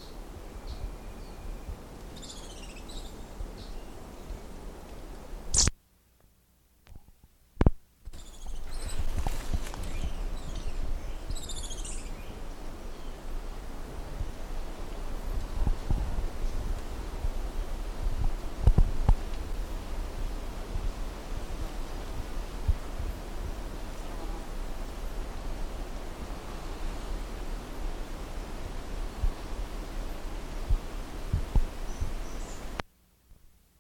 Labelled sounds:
Spotted Barbtail (Premnoplex brunnescens)
- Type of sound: song
- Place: PNN Alto Guanentá, Reserva Cachalú, Colombia
- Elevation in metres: 1980
- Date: 2001-06-22